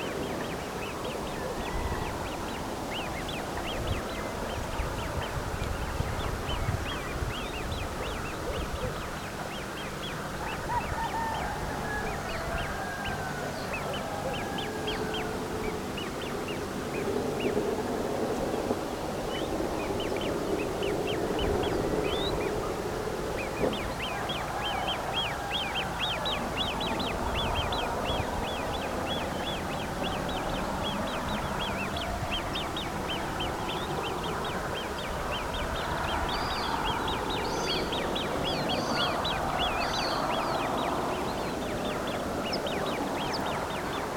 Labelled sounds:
Western Marsh Harrier (Circus aeruginosus)
- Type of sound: begging call